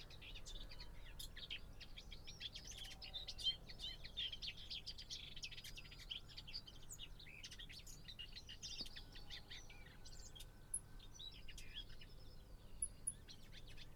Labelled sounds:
Lesser Whitethroat (Curruca curruca)